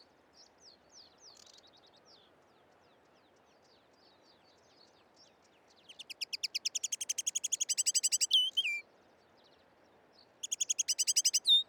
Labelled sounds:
Common Linnet (Linaria cannabina)
- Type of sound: song